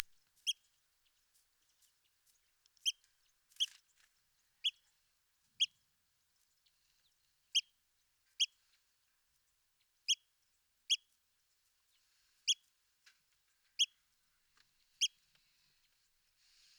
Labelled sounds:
Hammond's Flycatcher (Empidonax hammondii)
- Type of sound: call
- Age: adult
- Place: Oax, Mex, arroyo Guacamayas, Mexico
- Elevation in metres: 2700
- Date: 2021-01-01 08:30